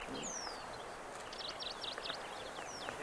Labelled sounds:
White-crowned Penduline Tit (Remiz coronatus)
- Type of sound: call
- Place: Erdene, Töv, Mongolia
- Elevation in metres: 1600
- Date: 2017-06-01 08:00